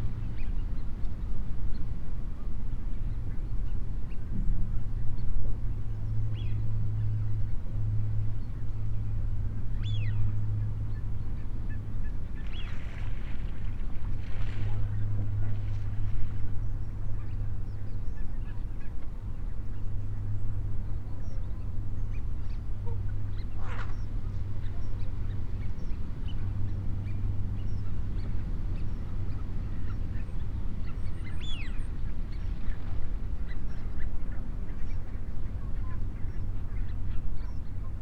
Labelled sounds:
Eurasian Wigeon (Mareca penelope)